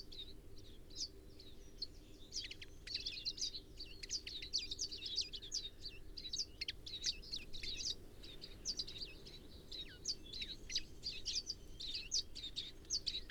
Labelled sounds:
Common Linnet (Linaria cannabina)
- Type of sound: call